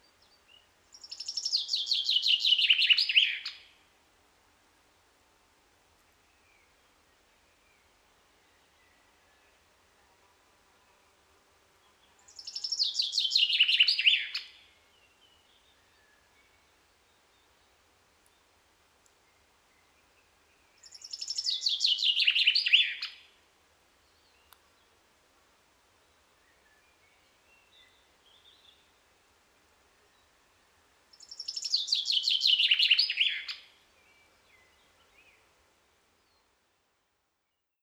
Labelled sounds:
Common Chaffinch (Fringilla coelebs)
- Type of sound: song